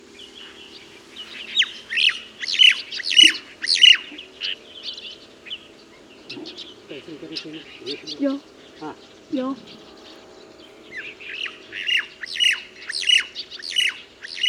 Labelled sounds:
Crested Myna (Acridotheres cristatellus)
- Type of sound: call, song
- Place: Dongyin Vegetable garden, Taiwan
- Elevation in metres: 20
- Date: 2021-04-16 11:00